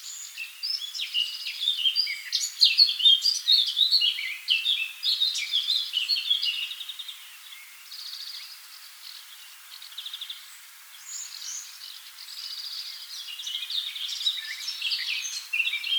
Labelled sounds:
Eurasian Blackcap (Sylvia atricapilla)
- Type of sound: song